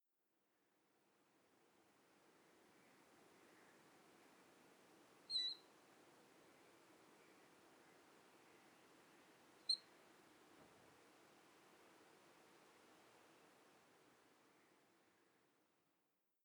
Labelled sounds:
Eurasian Coot (Fulica atra)
- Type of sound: flight call
- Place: Arnhem, Arnhem, Gelderland, Netherlands
- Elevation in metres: 10
- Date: 2017-06-27 23:57
- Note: very high pitched flight call